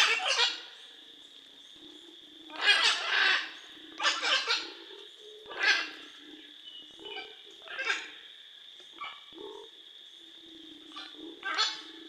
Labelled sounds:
Blue-and-yellow Macaw (Ara ararauna)
- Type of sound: call